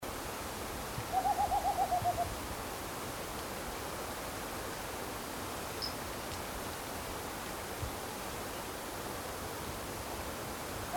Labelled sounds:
White-throated Screech Owl (Megascops albogularis)
- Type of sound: song
- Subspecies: albogularis
- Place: Zamora-Chinchipe: camp on Ventanilla-Christopher Parson trail, Reserva Tapichalaca, Ecuador
- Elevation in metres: 2550
- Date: 2005-09-04 19:53